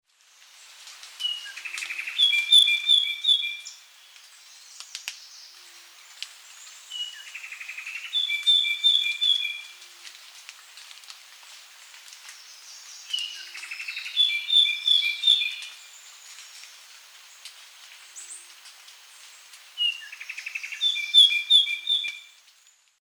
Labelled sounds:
Sepia-brown Wren (Cinnycerthia olivascens)
- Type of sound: song
- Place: Napo: 'Cabañas San Isidro', 1-2 km SW Cosanga, Ecuador
- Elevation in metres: 2000